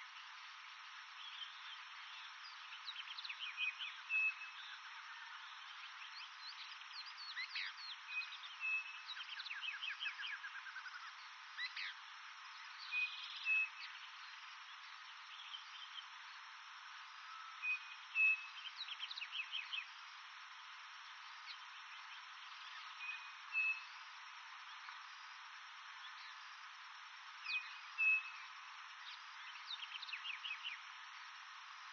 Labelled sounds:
Striped Cuckoo (Tapera naevia)
- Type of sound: song